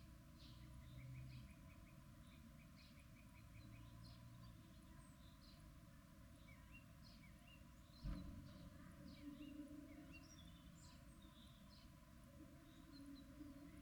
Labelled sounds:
Song Thrush (Turdus philomelos)